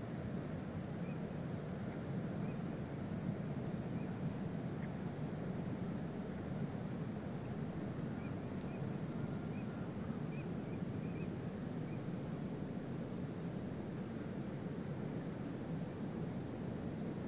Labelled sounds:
Redwing (Turdus iliacus)
- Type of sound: nocturnal flight call